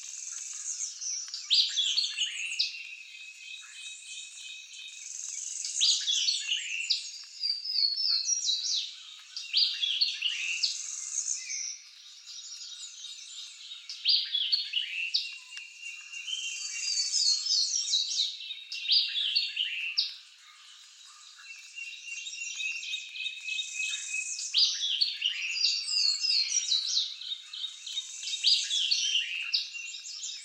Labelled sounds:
White-eyed Vireo (Vireo griseus)
- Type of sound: dawn song